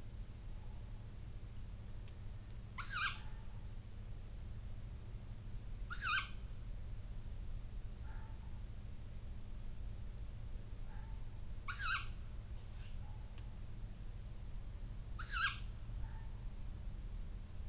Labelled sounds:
Tawny Owl (Strix aluco)
- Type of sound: call